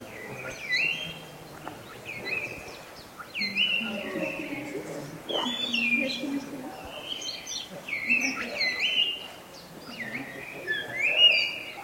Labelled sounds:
Tristram's Starling (Onychognathus tristramii)
- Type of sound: call
- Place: Wadi Rum, Jordan
- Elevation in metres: 1600
- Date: 2010-12-26 14:43
- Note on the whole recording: In an echoey canyon